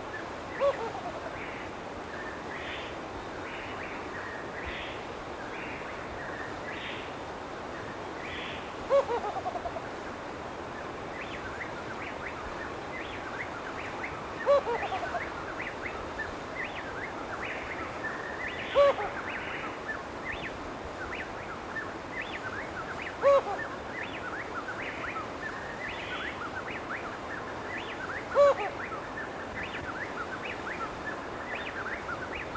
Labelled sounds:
Jocotoco Antpitta (Grallaria ridgelyi)